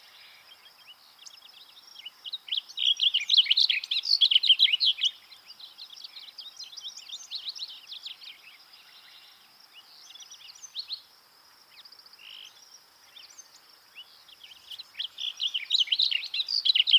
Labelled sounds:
Blue Grosbeak (Passerina caerulea)
- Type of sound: song